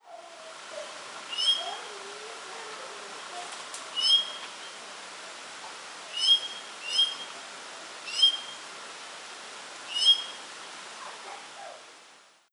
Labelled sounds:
Brown-backed Solitaire (Myadestes occidentalis)
- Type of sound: call
- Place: Tlaixo, Zongolica, Veracruz, Mexico
- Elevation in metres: 1500
- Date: 2019-02-02 11:00